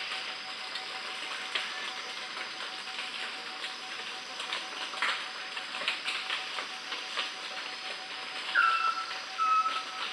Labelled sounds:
Banded Yellow Robin (Gennaeodryas placens)
- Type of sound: song